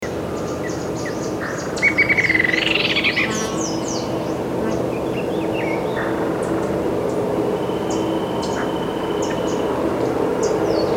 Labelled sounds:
Rusty-winged Antwren (Herpsilochmus frater)
- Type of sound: song
- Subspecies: frater
- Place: Parauapebas, Para, Brazil
- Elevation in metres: 440
- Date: 2020-03-11 06:30